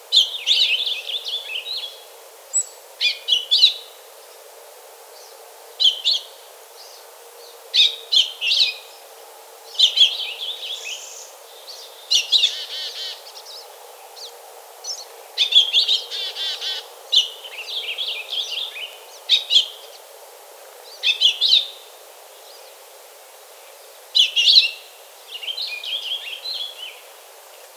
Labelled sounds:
Purple Finch (Haemorhous purpureus)